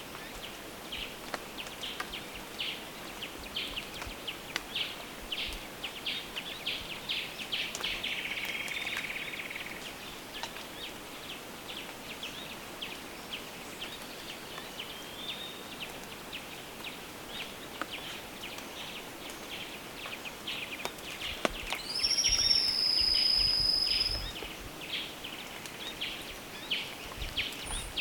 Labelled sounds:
Rufous-headed Pygmy Tyrant (Pseudotriccus ruficeps)
- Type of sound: song